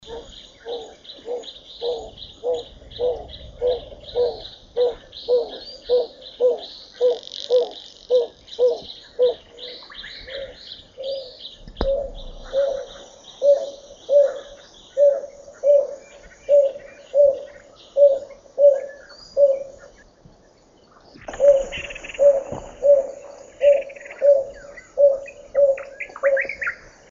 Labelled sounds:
Narina Trogon (Apaloderma narina)
- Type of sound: call
- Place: South Luangwa National Park Mushilashi, Zambia
- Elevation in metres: 510
- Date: 2003-12-02 07:00